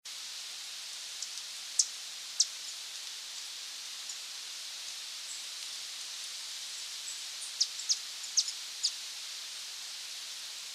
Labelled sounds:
Cinnamon Flycatcher (Pyrrhomyias cinnamomeus)